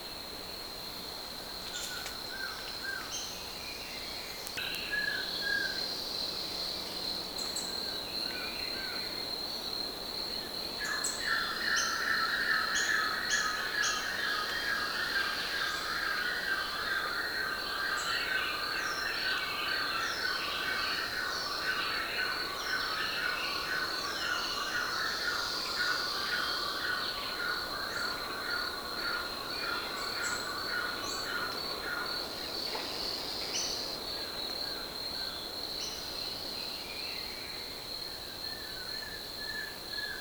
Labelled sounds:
Chestnut Wood Quail (Odontophorus hyperythrus)
- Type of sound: song